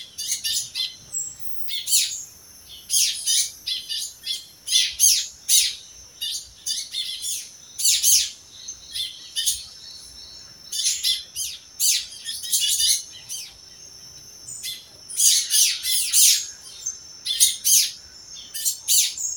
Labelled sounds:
Crimson-backed Tanager (Ramphocelus dimidiatus)
- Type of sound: call